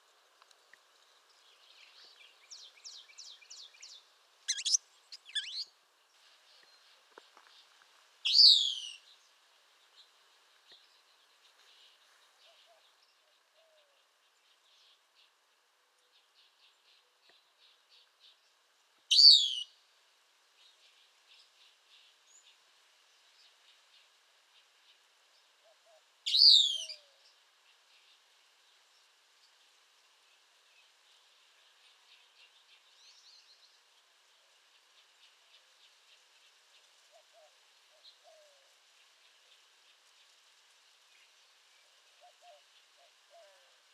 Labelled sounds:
Thick-billed Kingbird (Tyrannus crassirostris)